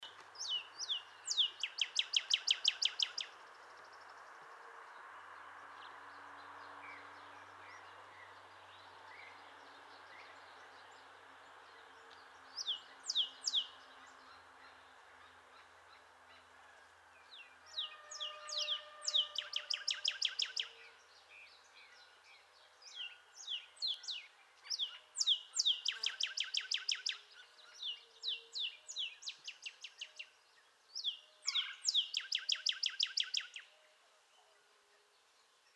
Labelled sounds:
Northern Cardinal (Cardinalis cardinalis)
- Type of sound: song
- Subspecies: affinis
- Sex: female, male
- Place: Minas Nuevas, Álamos, Sonora, Mexico
- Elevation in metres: 400
- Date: 2018-05-15 07:49
- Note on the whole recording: another one in the background (female mate or another territory? sounds more like a mate doing a duet); Arroyo Agua Marina